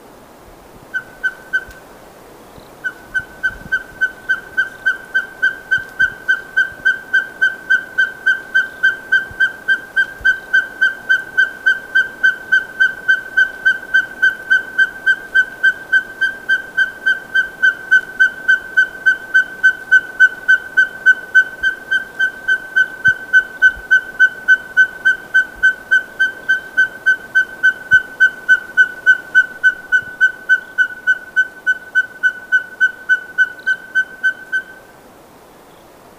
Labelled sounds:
Austral Pygmy Owl (Glaucidium nana)
- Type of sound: song